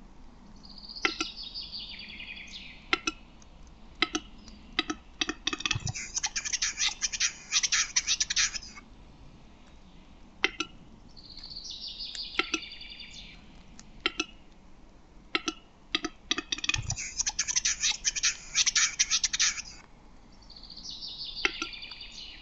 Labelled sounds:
Western Capercaillie (Tetrao urogallus)